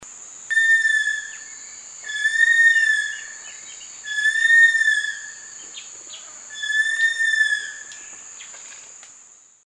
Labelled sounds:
Long-billed Woodcreeper (Nasica longirostris)
- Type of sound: Song
- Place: Anavilhanas Archipelago, Amazonas, Brazil
- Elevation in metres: 16
- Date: 2001-07-03 08:13
- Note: Flooded igapó forest